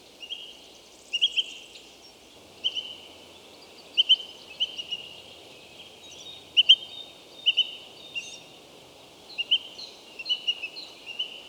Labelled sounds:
Booted Eagle (Hieraaetus pennatus)
- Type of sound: call, flight call, song, several pairs displaying
- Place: Doñana National Park (near Almonte), Huelva, Andalucía, Spain
- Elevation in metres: 0
- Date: 2018-05-05 09:00